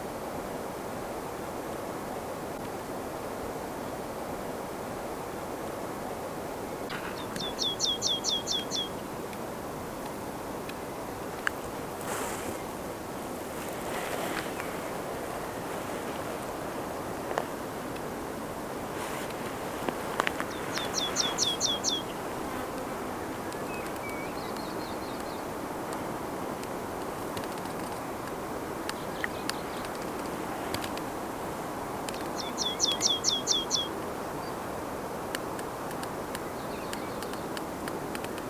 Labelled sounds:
White-capped Bunting (Emberiza stewarti)
- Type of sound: song